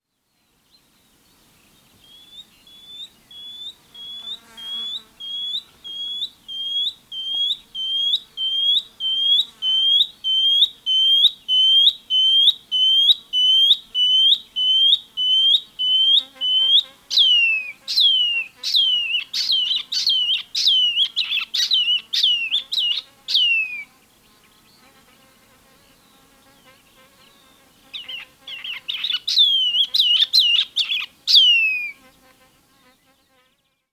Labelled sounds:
Shining Bronze Cuckoo (Chrysococcyx lucidus)
- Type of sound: song
- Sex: male
- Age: adult
- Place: Taiko Camp, Chatham Island, New Zealand
- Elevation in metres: 160
- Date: 2023-10-30 14:40